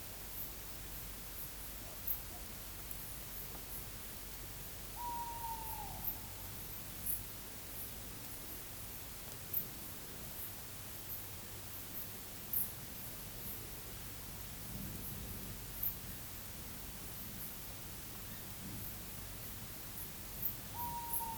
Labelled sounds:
Tawny Owl (Strix aluco)
- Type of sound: song